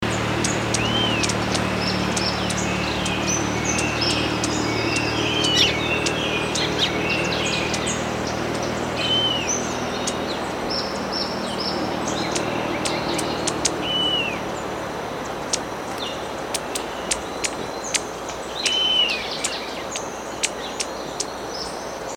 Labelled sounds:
Violet-headed Hummingbird (Klais guimeti)
- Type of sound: flight call
- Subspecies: merrittii
- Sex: male
- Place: Arenal Observatory Lodge, Fortuna, Costa Rica
- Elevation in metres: 750
- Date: 2019-07-16 07:00